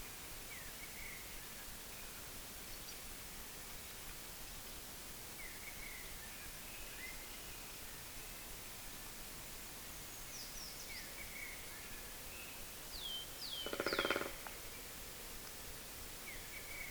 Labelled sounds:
Great Spotted Woodpecker (Dendrocopos major)
- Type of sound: drumming